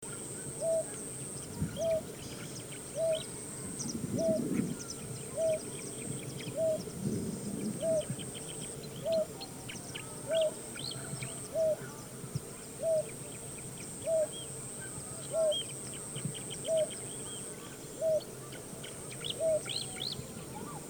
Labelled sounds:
Greater Painted-snipe (Rostratula benghalensis)
- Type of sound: song
- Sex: female
- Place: Naval, Biliran, Eastern Visayas, Philippines
- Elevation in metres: 160
- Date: 2015-03-24 17:30
- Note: Calls given by displaying female